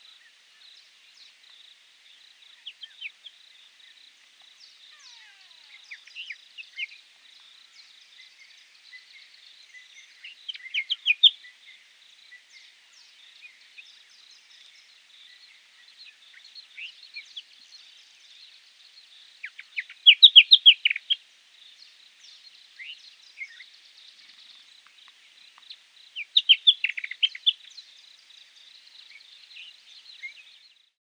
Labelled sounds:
Chestnut-vented Warbler (Curruca subcoerulea)
- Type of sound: song